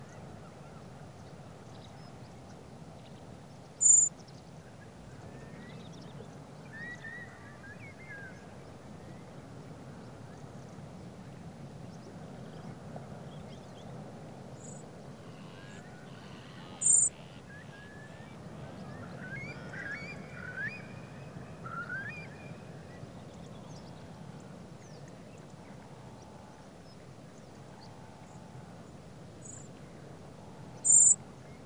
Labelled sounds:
Common Blackbird (Turdus merula)
- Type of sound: flight call
- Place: Ballyvoge, Cork, County Cork, Ireland
- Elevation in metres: 50
- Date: 2022-10-10 03:00